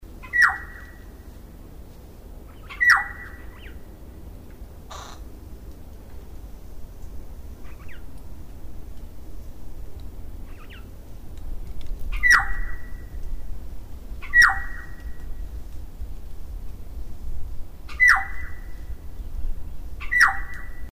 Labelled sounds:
Black-headed Oriole (Oriolus larvatus)
- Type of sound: call
- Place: Hoedspruit, South Africa
- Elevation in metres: 512
- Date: 2009-04-16 11:10